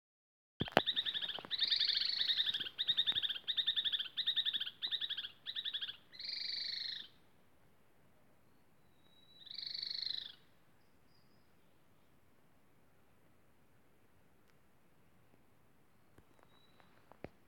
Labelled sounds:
Perija Tapaculo (Scytalopus perijanus)
- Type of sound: call, song
- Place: Cesar, Manaure, Serranía del Perijá, arriba de El Cinco, Colombia
- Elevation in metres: 2800
- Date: 2017-01-21 07:00